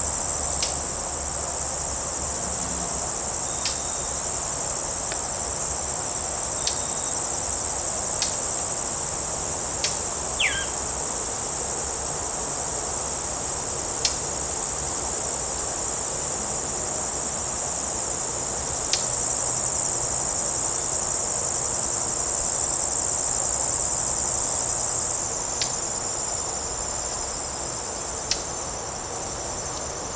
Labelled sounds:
Brown Thrasher (Toxostoma rufum)
- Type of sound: call